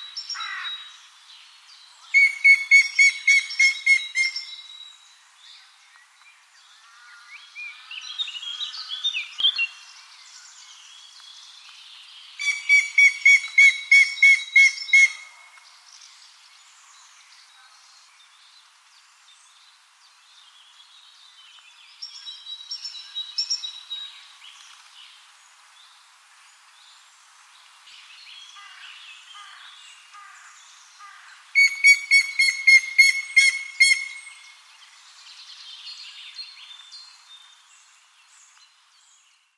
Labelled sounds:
Grey-headed Woodpecker (Picus canus)
- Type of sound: song